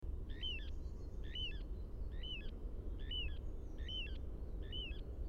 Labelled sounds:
Little Ringed Plover (Charadrius dubius)
- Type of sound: call
- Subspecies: curonicus
- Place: Dune reserve near Castricum, Noord-Holland, Netherlands
- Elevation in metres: 0
- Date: 2009-04-16 15:50
- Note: Bird flew by, rolling from side to side. Some stage of displaying? Planes